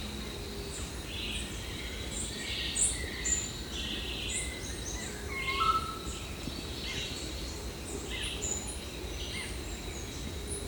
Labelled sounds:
Solitary Tinamou (Tinamus solitarius)
- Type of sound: song